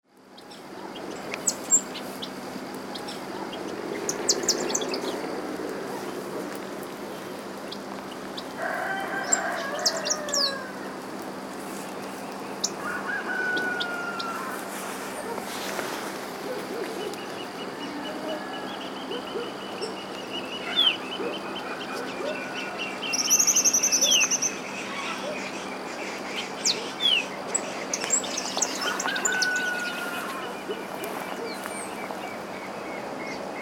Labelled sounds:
Golden-rumped Euphonia (Chlorophonia cyanocephala)
- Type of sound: call, song
- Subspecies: insignis
- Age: adult
- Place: Hoya de Loja, Parque Industrial, Ecuador
- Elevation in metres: 2000
- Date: 2017-09-06 07:00